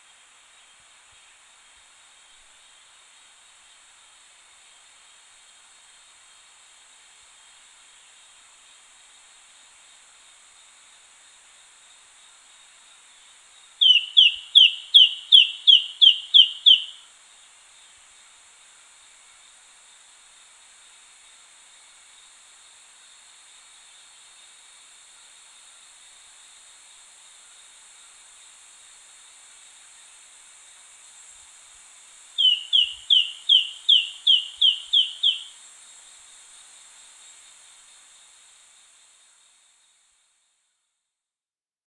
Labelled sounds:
Bare-crowned Antbird (Gymnocichla nudiceps)
- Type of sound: song